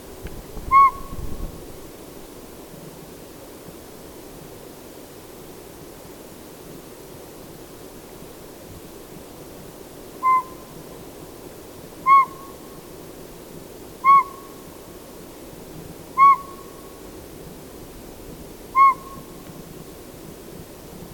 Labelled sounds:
Northern Pygmy Owl (Glaucidium californicum)
- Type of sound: call
- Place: Cloud Burst Summit, San Gabriel Mountains, Los Angeles County, California, United States
- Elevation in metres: 2100
- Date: 2019-05-17 19:47